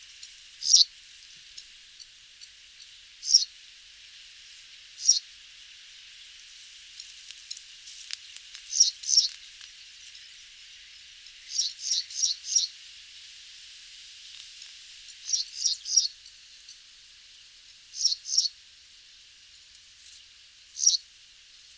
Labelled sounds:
Graceful Prinia (Prinia gracilis)
- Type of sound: song
- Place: Bik'at Beit She'an (near Kfar Ruppin), North District, Israel
- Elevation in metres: -250
- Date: 2019-04-06 09:00
- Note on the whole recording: wildtronics mono amplified Tascam Dr 05 Audacity normalized -2db, aufilter